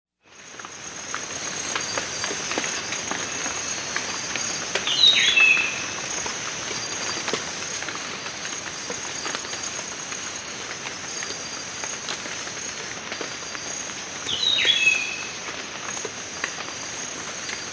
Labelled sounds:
White-breasted Wood Wren (Henicorhina leucosticta)
- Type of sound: song
- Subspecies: inornata
- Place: AM Ecuador Esmeraldas: right bank Rio Santiago, above Estero Pote 7 km E Playa de Oro
- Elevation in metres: 330
- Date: 1999-10-21